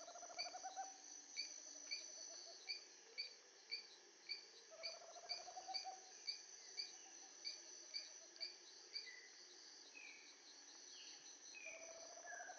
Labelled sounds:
Tropical Screech Owl (Megascops choliba)
- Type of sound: song